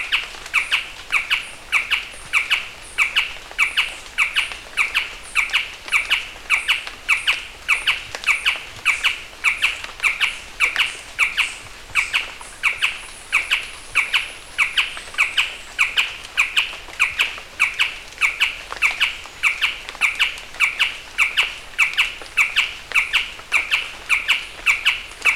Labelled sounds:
Long-tailed Tapaculo (Scytalopus micropterus)
- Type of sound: song